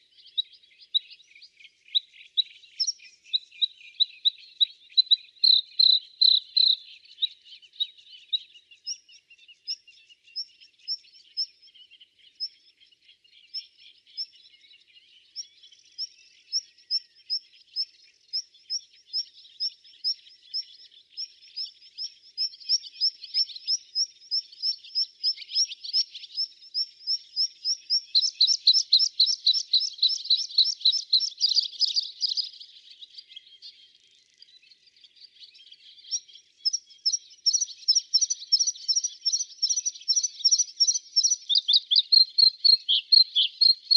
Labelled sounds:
Bluethroat (Luscinia svecica)
- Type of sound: song